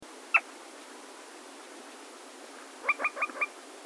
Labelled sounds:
Pallas's Sandgrouse (Syrrhaptes paradoxus)
- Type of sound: flight call
- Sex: male
- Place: Khongoryn Sand Dunes, Mongolia
- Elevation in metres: 1400
- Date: 2013-05-13 15:40